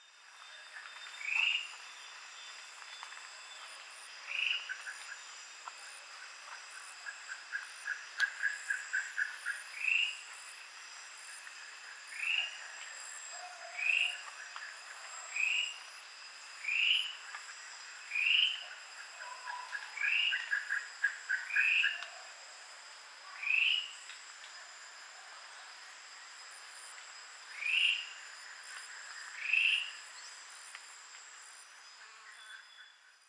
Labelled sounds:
Plain Greenbul (Eurillas curvirostris)
- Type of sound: call
- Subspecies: leonina
- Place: Parc National de la Forêt du Banco, Abidjan, Ivory Coast
- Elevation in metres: 30
- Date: 2019-11-24 09:30